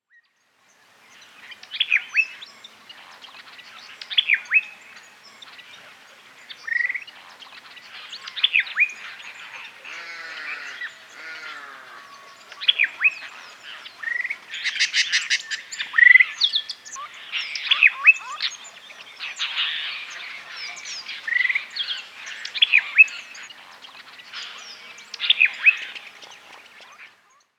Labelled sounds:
Inland Thornbill (Acanthiza apicalis)
- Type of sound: song
- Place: Bowra Station, near Cunnamulla, Queensland, Australia
- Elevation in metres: 200
- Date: 2015-10-15 09:30
- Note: Not seen but 95% sure of ID